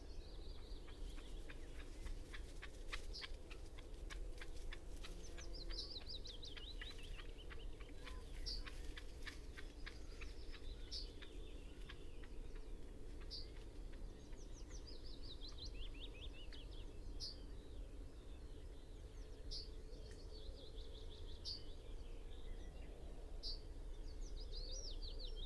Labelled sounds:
Red-legged Partridge (Alectoris rufa)
- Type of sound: call
- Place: Ryedale District (near West Lutton), North Yorkshire, England, United Kingdom
- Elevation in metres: 100
- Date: 2016-05-08 07:31